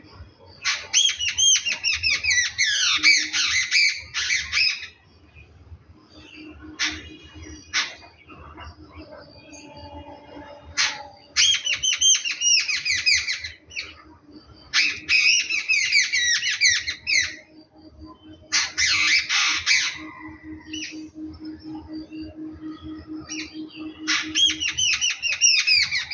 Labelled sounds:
Jungle Babbler (Argya striata)
- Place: Hooghly (near Dankuni), Burdwan Division, West Bengal, India
- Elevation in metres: 30
- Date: 2023-11-24 09:00